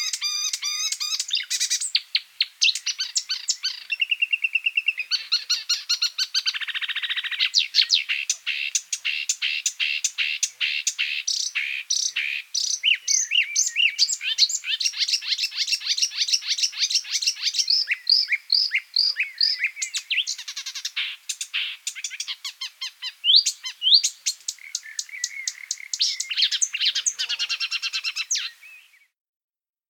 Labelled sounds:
Marsh Warbler (Acrocephalus palustris)
- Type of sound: song